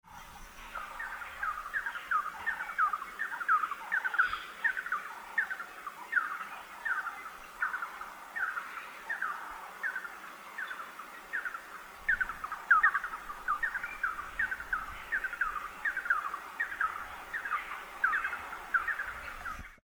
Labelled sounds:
Red-and-yellow Barbet (Trachyphonus erythrocephalus)
- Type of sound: call
- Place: Tarangire National Park, Manyara, Tanzania
- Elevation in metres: 1200
- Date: 2011-11-11 18:14